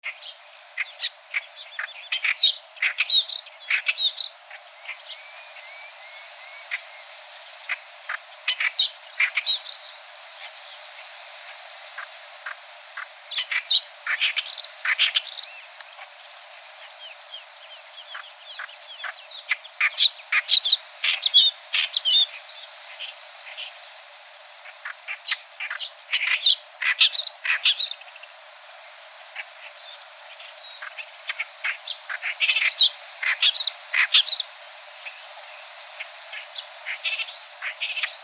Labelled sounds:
Clamorous Reed Warbler (Acrocephalus stentoreus)
- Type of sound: song
- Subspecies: brunnescens
- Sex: male
- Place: Karaulbazar District, Bukhara Province, Uzbekistan
- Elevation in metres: 220
- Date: 2014-05-09 07:00